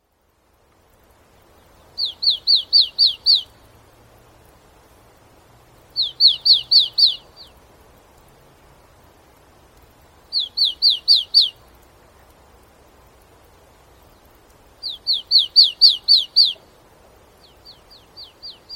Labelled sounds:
Marsh Tit (Poecile palustris)
- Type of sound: song
- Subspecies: hellmayri
- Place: West Daejeon, South Korea
- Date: 2011-12-17 10:13
- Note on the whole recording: Same bird as XC96936